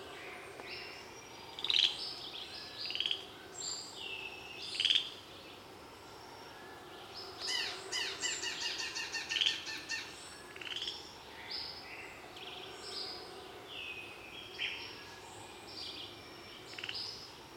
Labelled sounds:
Grey-hooded Flycatcher (Mionectes rufiventris)